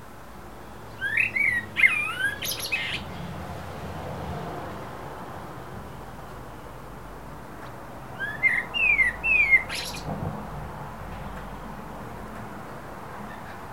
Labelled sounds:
Common Blackbird (Turdus merula)
- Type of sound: song